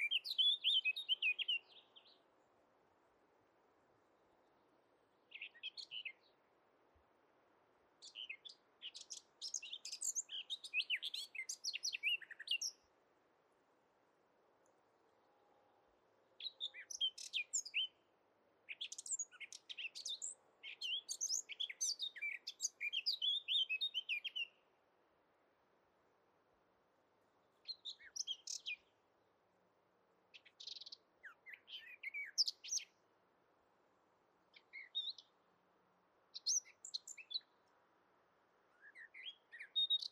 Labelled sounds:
Eurasian Blackcap (Sylvia atricapilla)
- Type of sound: song